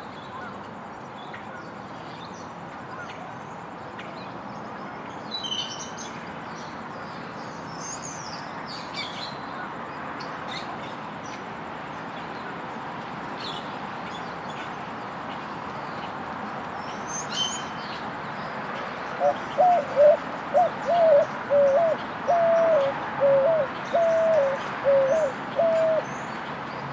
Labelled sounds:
Rosy-faced Lovebird (Agapornis roseicollis)
- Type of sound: call